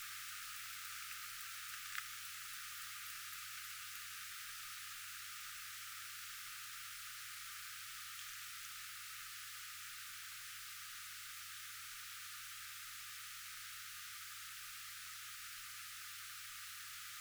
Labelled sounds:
Hvar Saw Bush-cricket (Barbitistes kaltenbachi)
- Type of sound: ? calling song